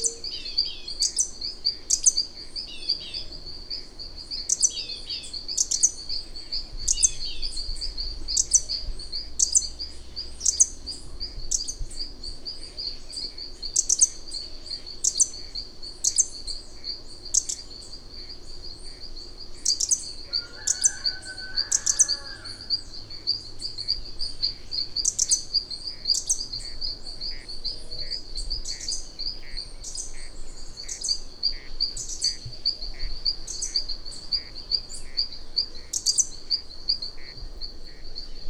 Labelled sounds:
Lesser Violetear (Colibri cyanotus)
- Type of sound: song